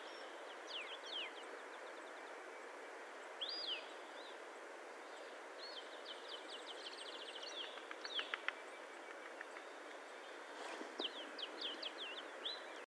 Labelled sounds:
Bay-vented Cotinga (Doliornis sclateri)
- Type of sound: call?